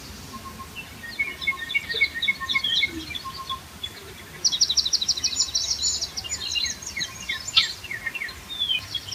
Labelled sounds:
Black-billed Cuckoo (Coccyzus erythropthalmus)
- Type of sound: song
- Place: Thursby Rd near Singer Lake, Green, Summit County, Ohio, United States
- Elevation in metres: 340
- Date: 2017-06-19 07:00